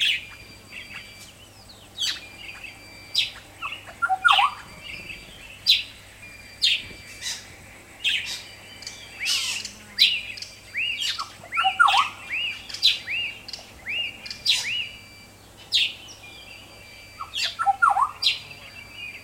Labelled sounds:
Black-headed Oriole (Oriolus larvatus)
- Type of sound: song